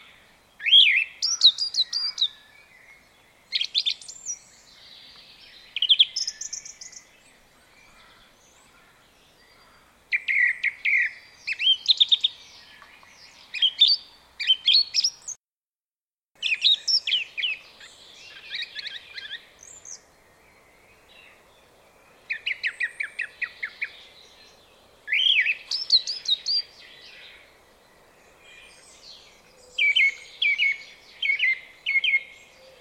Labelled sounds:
Song Thrush (Turdus philomelos)
- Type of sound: song